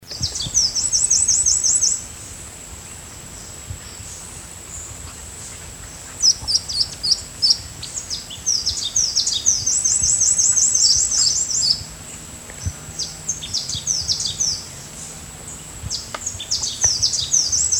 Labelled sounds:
Grey-mantled Wren (Odontorchilus branickii)
- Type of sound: song
- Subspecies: minor
- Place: Esmeraldas: 23 road km NNW Alto Tambo, 2 km N main road, Ecuador
- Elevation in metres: 250
- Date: 2002-02-15